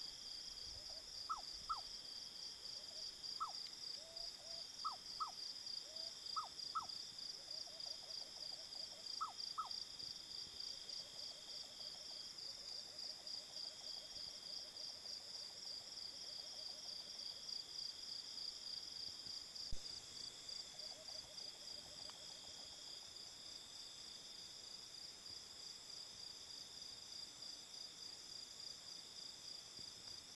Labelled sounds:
Nubian Nightjar (Caprimulgus nubicus)
- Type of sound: song